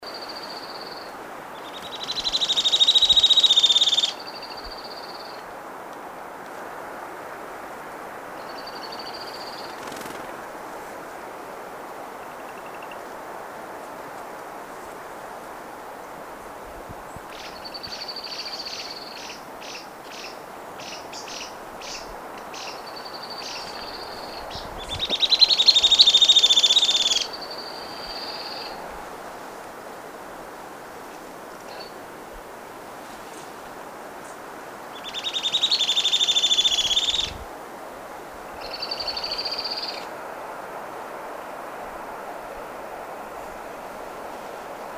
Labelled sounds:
Puna Thistletail (Asthenes helleri)
- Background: Puna Thistletail (playback)
- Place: Acjanaco, Peru
- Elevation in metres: 3530
- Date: 2008-07-30 09:00